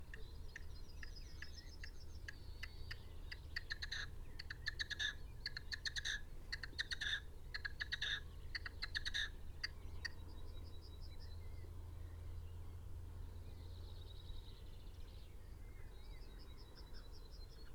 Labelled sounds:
Red-legged Partridge (Alectoris rufa)
- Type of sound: call
- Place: Ryedale District (near West Lutton), North Yorkshire, England, United Kingdom
- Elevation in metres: 100
- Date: 2018-04-03 05:45